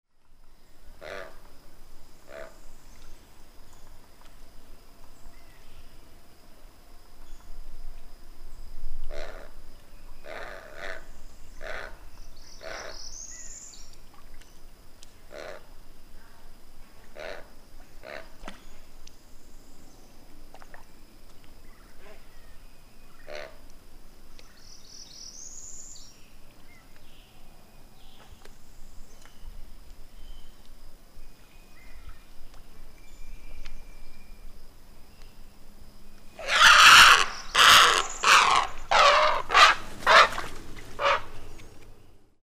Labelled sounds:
Great Blue Heron (Ardea herodias)
- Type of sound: call
- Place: Naples, Collier County, Florida, United States
- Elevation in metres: 0
- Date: 2022-02-27 08:48